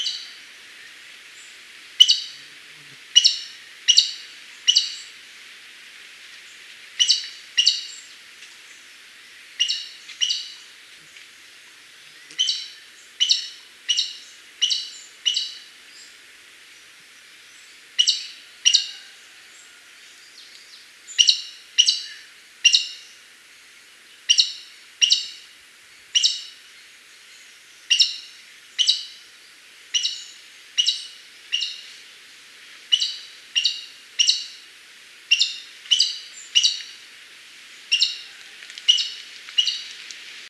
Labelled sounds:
Black-necked Aracari (Pteroglossus aracari)
- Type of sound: call